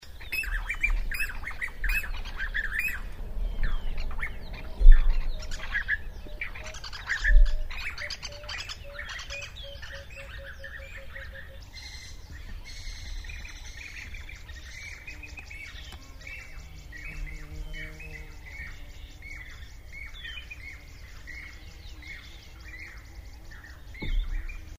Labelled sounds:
Jacobin Cuckoo (Clamator jacobinus)
- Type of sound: call
- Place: Entabeni Biosphere Reserve, South Africa
- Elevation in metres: 1282